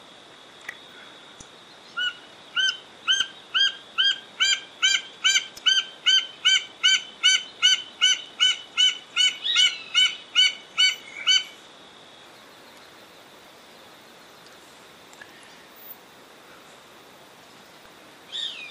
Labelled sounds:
Green-barred Woodpecker (Colaptes melanochloros)
- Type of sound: call, song
- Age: adult
- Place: Santa Rita do Novo Destino, Goiás, Chácara Jayrson, Brazil
- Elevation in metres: 500
- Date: 2021-09-09 16:51